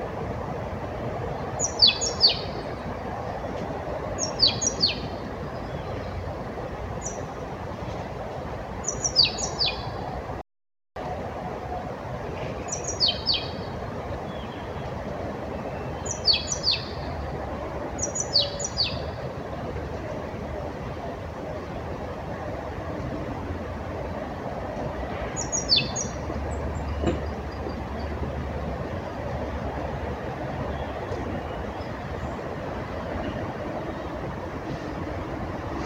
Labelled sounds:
Common Blackbird (Turdus merula)
- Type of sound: call
- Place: Legnaro, Province of Padua, Veneto, Italy
- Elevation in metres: 10
- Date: 2023-02-21 10:00